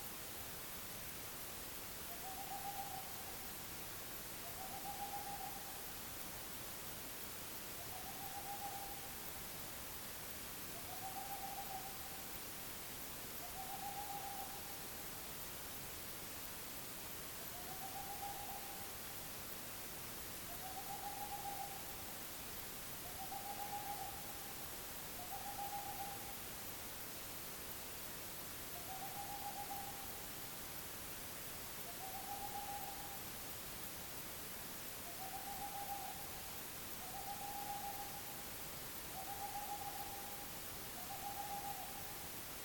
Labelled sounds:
Boreal Owl (Aegolius funereus)
- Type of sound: song